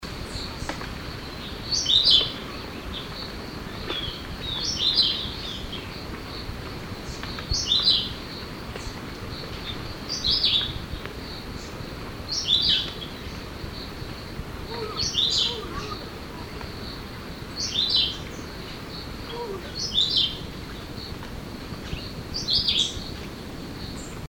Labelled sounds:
Lesser Greenlet (Pachysylvia decurtata)
- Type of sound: song
- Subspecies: minor
- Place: Guayas: 13.5 km N Salanguillo, Ecuador
- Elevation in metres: 620
- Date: 1992-07-18